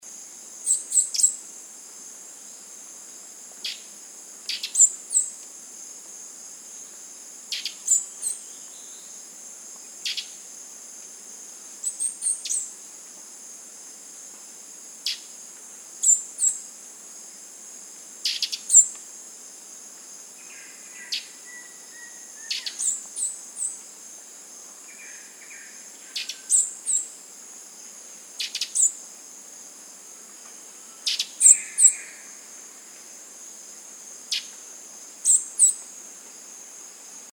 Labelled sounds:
Fulvous-crested Tanager (Tachyphonus surinamus)
- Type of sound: song?
- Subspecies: brevipes
- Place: Shiripuno Amazon Lodge, Huaorani reserve, border of Orellana and Pastaza, Ecuador
- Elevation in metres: 240
- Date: 2007-05-12 11:17